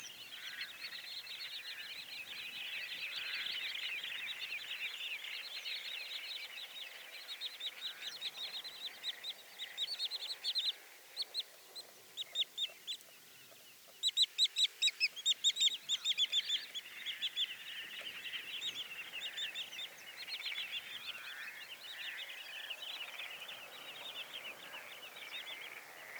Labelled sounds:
Wood Sandpiper (Tringa glareola)
- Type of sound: call, flight call
- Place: 大宁水库及其东部永定河废弃河道, Beijing, China
- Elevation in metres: 70
- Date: 2023-05-07 18:53